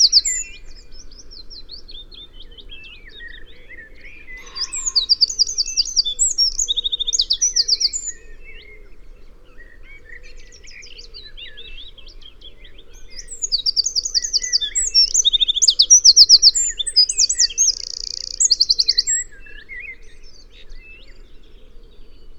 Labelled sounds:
Eurasian Wren (Troglodytes troglodytes)
- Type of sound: song